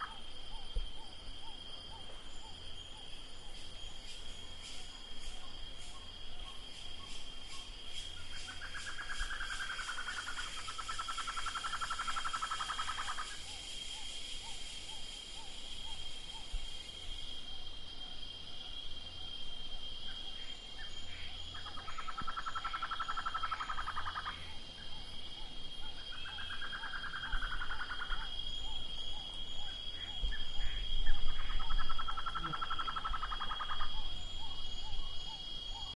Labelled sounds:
Amazonian Antshrike (Thamnophilus amazonicus)
- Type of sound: song